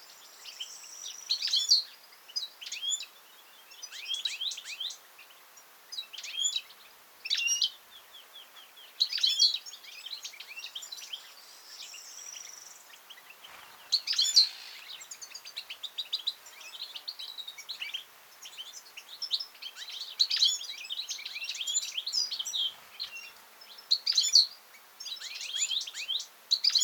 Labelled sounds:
European Goldfinch (Carduelis carduelis)